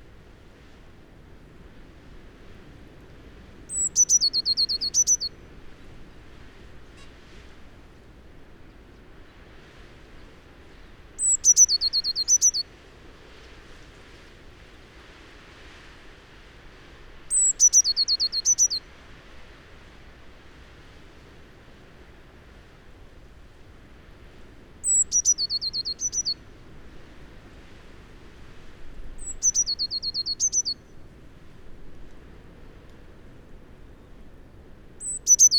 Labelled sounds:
Eurasian Blue Tit (Cyanistes caeruleus)
- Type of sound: call